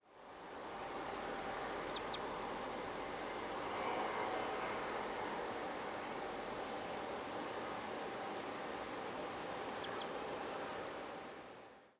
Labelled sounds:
Wood Sandpiper (Tringa glareola)
- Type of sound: nocturnal flight call
- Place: Tarnos, Landes, Nouvelle-Aquitaine, France
- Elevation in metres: 40
- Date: 2020-07-11 00:46